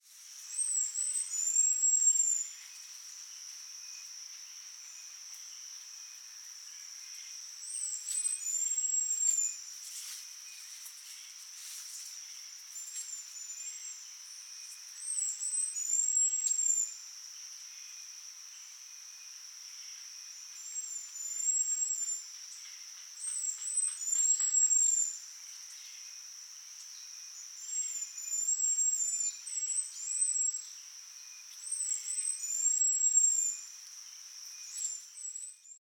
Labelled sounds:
Bicol Ground Warbler (Robsonius sorsogonensis)
- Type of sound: call, subsong
- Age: adult
- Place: Real, Quezon, Calabarzon, Philippines
- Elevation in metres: 650
- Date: 2023-07-01 10:30